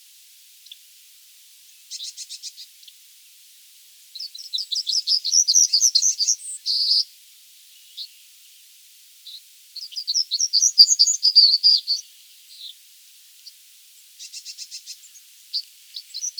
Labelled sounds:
Yellowhammer (Emberiza citrinella)